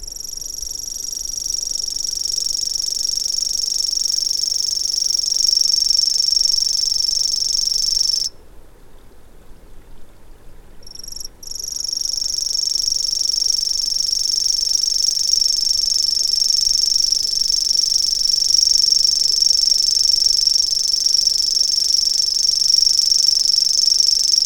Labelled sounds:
Common Grasshopper Warbler (Locustella naevia)
- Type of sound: song